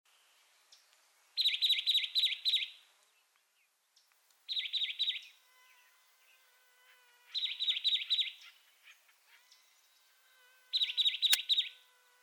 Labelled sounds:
Oak Titmouse (Baeolophus inornatus)
- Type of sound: song
- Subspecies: affabilis
- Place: Santa Ana River Valley, San Bernardino Mountains, United States
- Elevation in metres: 1650
- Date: 2000-06-01
- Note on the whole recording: individual No 1 recorded on this date; Middle Control Road; interval shortened at 0:59, then one song of different song type